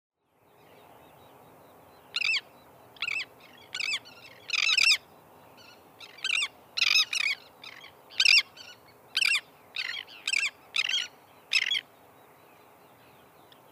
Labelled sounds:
Elegant Tern (Thalasseus elegans)
- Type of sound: flight call
- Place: J Street Marina, Chula Vista, San Diego Co, California, United States
- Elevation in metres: 0
- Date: 2020-06-05 07:15
- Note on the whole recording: dozen in flight in flight